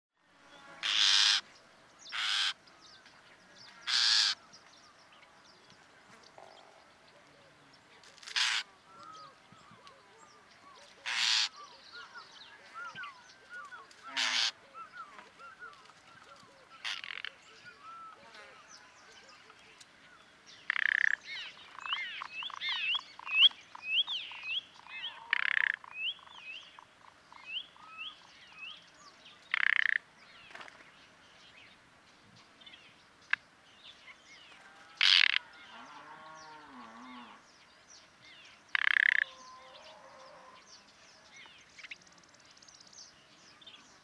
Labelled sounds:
Common Nightingale (Luscinia megarhynchos)
- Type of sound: call
- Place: Lake Ziway, Ethiopia
- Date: 2015-12-18 10:00